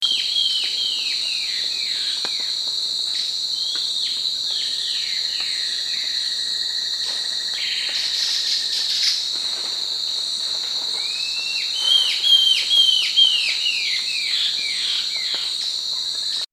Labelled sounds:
Chestnut-crested Antbird (Rhegmatorhina cristata)
- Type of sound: song
- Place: PSF7, Colombia
- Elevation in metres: 170
- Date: 2019-08-10 08:00